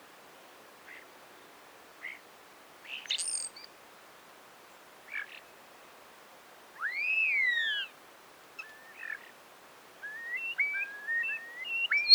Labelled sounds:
Common Starling (Sturnus vulgaris)
- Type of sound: song